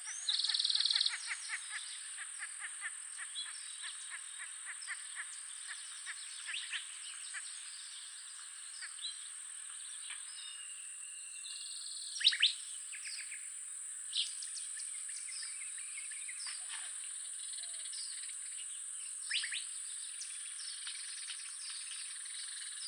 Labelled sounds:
Curve-billed Thrasher (Toxostoma curvirostre)
- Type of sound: call